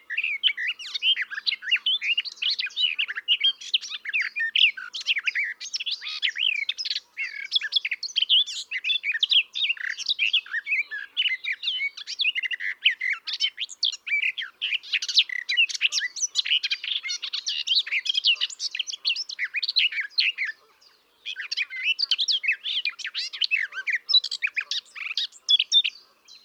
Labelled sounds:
Garden Warbler (Sylvia borin)
- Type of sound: song